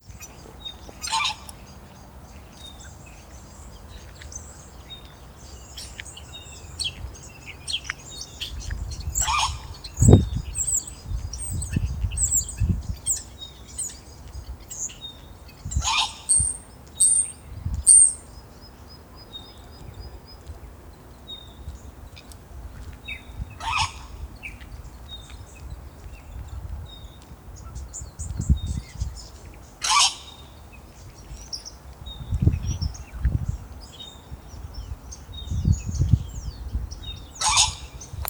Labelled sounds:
Yellow Wattlebird (Anthochaera paradoxa)
- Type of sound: call
- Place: Miandetta, Devonport City Council, Tasmania, Australia
- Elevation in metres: 10
- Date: 2017-03-10 08:35